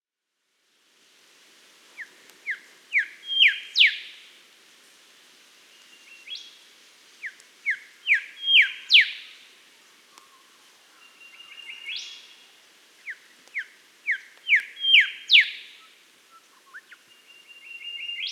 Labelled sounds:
Western Whistler (Pachycephala fuliginosa)
- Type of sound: song
- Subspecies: occidentalis
- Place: Congelin Dam, Dryandra Woodland, Western Australia, Australia
- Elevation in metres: 280
- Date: 2017-07-25 07:30